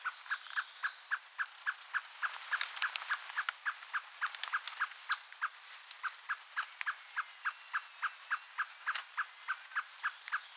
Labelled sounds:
Blackish Tapaculo (Scytalopus latrans)
- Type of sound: call
- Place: Rio Blanco Reserve. Manizales. Caldas, Colombia
- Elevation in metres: 1900
- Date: 2018-08-11 14:00
- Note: grabado con Rode Compact On-Camera Microphone en celular Moto g5 plus con la aplicación RecforgeI